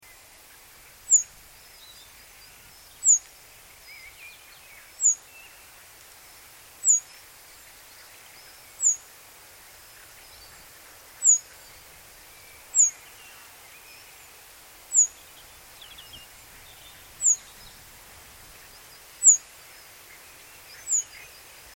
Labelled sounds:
Cirl Bunting (Emberiza cirlus)
- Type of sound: call
- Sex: male
- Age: adult
- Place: Lagoa de San Pedro ( Porto do Son), A Coruña, Galicia, Spain
- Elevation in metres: 10
- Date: 2021-04-17 17:00